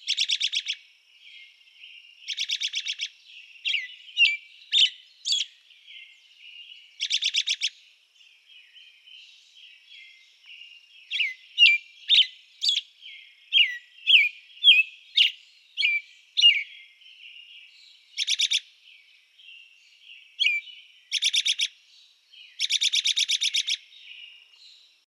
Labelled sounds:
American Robin (Turdus migratorius)